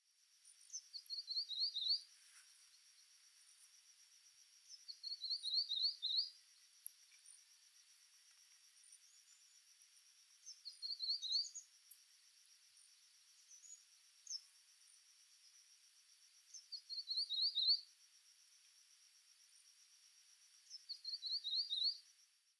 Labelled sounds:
Grey-breasted Prinia (Prinia hodgsonii)
- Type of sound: song
- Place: Phou Phanang, Vientiane Prefecture, Laos
- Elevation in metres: 260
- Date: 2021-06-23 08:00
- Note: Not visually confirmed, ID not 100% certain